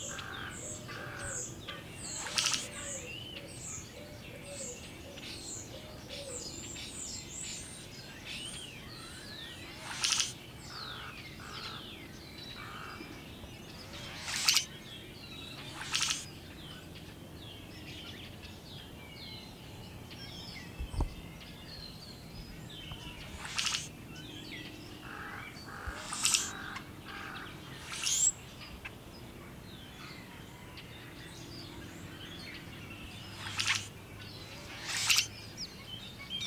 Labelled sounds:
Brewer's Blackbird (Euphagus cyanocephalus)
- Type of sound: song
- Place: Rush Ranch Open Space, Solano County, California, United States
- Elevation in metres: 0
- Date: 2017-03-11 08:00